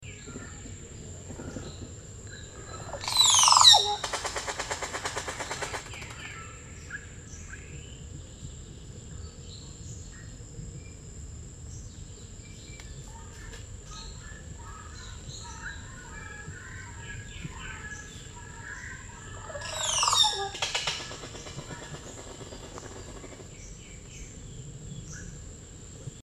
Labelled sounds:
Crested Oropendola (Psarocolius decumanus)
- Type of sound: song
- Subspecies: maculosus
- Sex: male, uncertain
- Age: adult
- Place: RN Chuchini, Beni Department, Bolivia
- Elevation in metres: 150
- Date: 2021-11-08 10:50
- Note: display from high in a tall tree, about 20 m up, different from any recorded before